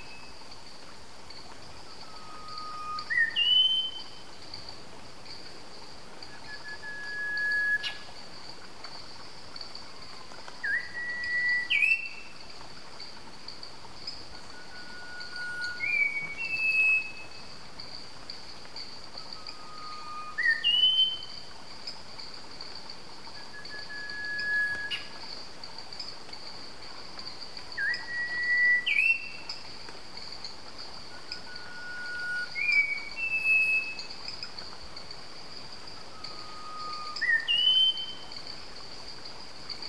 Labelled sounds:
Bougainville Bush Warbler (Horornis haddeni)
- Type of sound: song